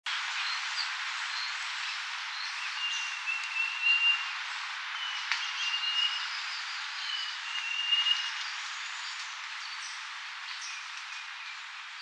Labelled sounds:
Cinereous Mourner (Laniocera hypopyrra)
- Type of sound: song
- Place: Reserva Linhares, Espirito Santo, Brazil
- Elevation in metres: 40
- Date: 2004-09-11 00:00